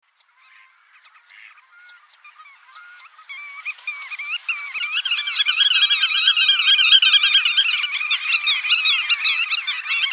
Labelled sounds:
Black-tailed Godwit (Limosa limosa)
- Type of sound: call, song
- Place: Laarne, East Flanders, Flemish Region, Belgium
- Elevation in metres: 10
- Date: 2007-03-29 18:00
- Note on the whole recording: Locatie: Kalkense Meersen, vleigerkeswei, grasland met depressie